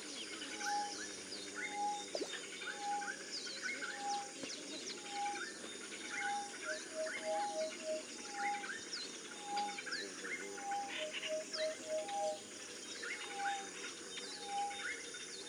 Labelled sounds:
Lowland Sooty Boubou (Laniarius leucorhynchus)
- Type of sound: song